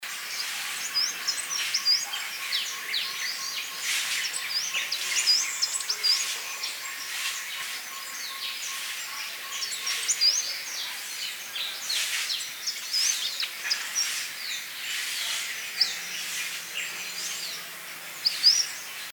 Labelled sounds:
Southern Hyliota (Hyliota australis)
- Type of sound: call, song
- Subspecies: slatini
- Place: Rondo Retreat garden and nearby trail system, Kakamega Forest, Kakamega County, Kenya
- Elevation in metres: 1600
- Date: 2018-11-22 14:26
- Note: high in tree, on exposed branches